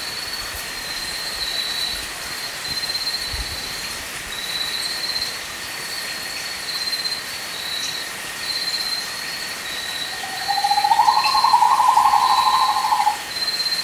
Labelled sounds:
Middle American Screech Owl (Megascops guatemalae)